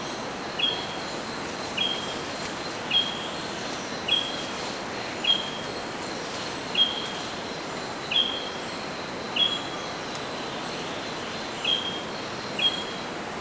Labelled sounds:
Olive Sunbird (Cyanomitra olivacea)
- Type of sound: call